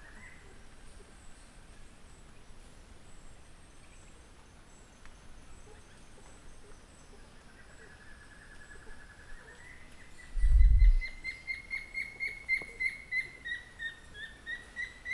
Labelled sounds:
Cocoa Woodcreeper (Xiphorhynchus susurrans)
- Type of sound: song